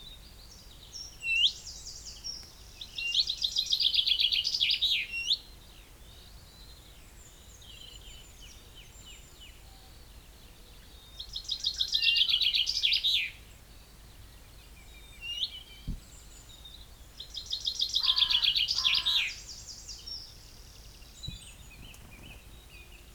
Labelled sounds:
Willow Warbler (Phylloscopus trochilus)
- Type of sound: call